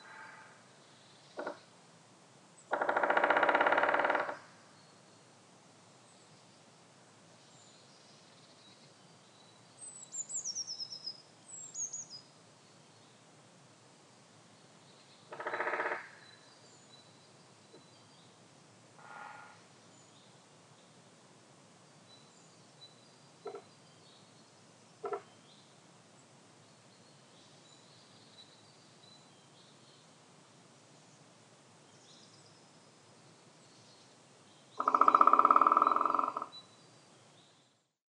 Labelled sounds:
White-backed Woodpecker (Dendrocopos leucotos)
- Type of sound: drumming